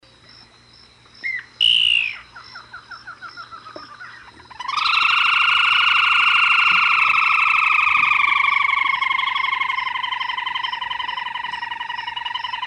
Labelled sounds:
Black-banded Crake (Laterallus fasciatus)
- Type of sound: Song
- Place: Reserva Extrativista Alto Juruá. Foz do Breu, Brazil
- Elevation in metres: 230
- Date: 1999-09-14 06:25